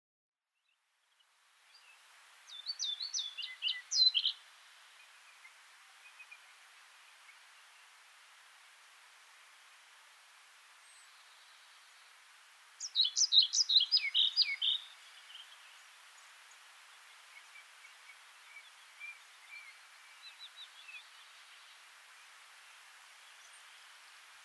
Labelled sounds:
European Pied Flycatcher (Ficedula hypoleuca)
- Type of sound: call
- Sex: female, male
- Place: Folldal, Hedmark, Norway
- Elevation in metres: 900
- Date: 2015-06-26 17:00